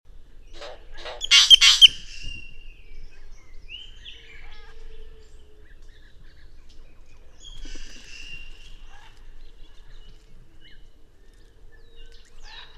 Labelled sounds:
Mexican Cacique (Cassiculus melanicterus)
- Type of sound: call, song
- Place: Panuco Road, Sinaloa, Mexico
- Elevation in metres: 600
- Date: 2019-04-22 08:13
- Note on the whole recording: display including audible wing sounds after 0:38; one display over-recorded; interval altered at 0:55, then a different bird; some interesting calls